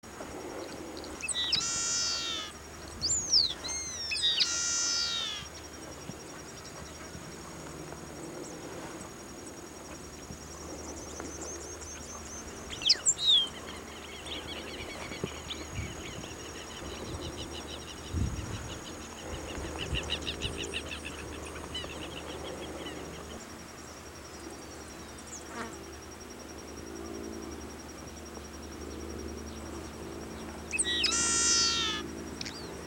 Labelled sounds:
Yellow-winged Blackbird (Agelasticus thilius)
- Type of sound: song
- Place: Reserva Biológica do Mato Grande - Arroio Grande, Rio Grande do Sul, Brazil
- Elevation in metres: 10
- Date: 2008-11-15 00:00